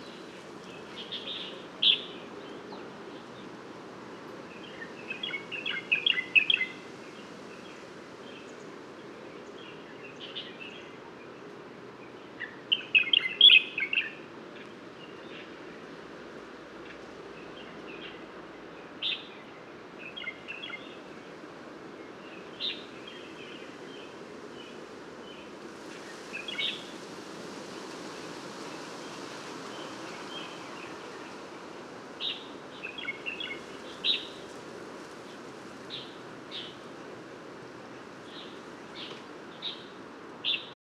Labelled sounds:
Light-vented Bulbul (Pycnonotus sinensis)